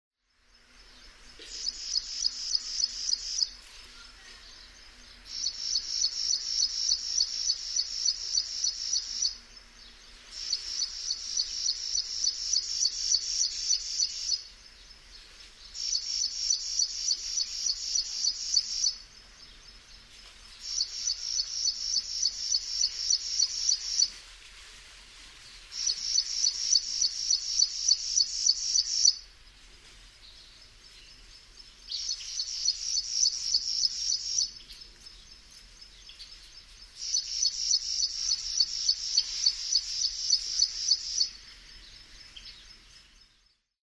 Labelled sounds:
Delicate Prinia (Prinia lepida)
- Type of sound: song
- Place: Bahla, Ad Dakhiliyah ‍Governorate, Oman
- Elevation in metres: 600
- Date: 2023-01-30 11:00